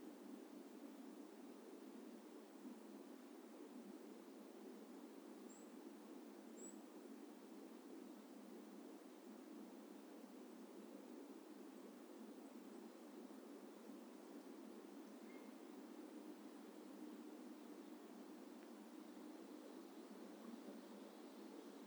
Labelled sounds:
Goldcrest (Regulus regulus)
- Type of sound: call